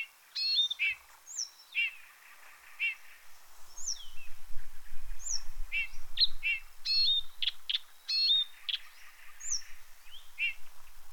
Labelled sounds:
Blyth's Reed Warbler (Acrocephalus dumetorum)